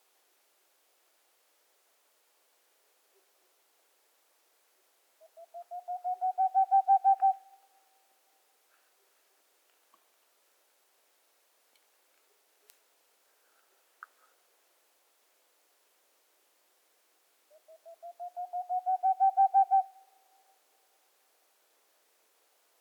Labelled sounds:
Boreal Owl (Aegolius funereus)
- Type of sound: song